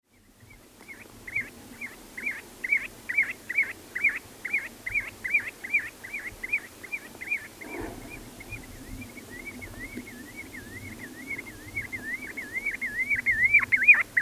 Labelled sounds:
Common Ringed Plover (Charadrius hiaticula)
- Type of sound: song
- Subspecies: tundrae
- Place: Russkny Kushka Spit, Anadyrsky District, Chukotka Autonomous Okrug, Russian Federation
- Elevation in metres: 10
- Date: 2017-06-12 15:30